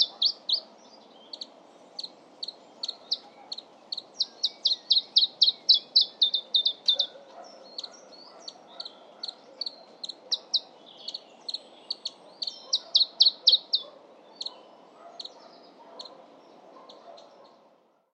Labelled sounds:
Iberian Chiffchaff (Phylloscopus ibericus)
- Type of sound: subsong